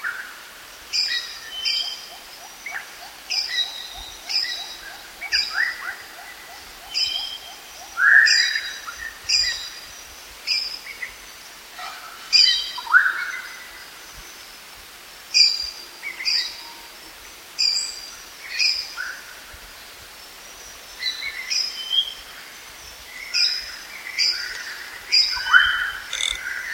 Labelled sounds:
Moluccan Starling (Aplonis mysolensis)
- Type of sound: call